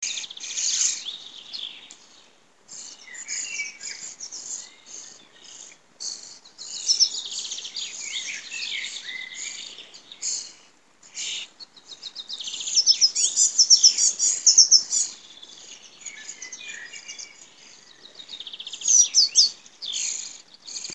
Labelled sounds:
Common Starling (Sturnus vulgaris)
- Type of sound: begging call
- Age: juvenile
- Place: Heikkilä, Kirkkonummi, Uusimaa, Finland
- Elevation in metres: 30
- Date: 2014-05-24 11:33
- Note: Recorded with Sony Xperia Z1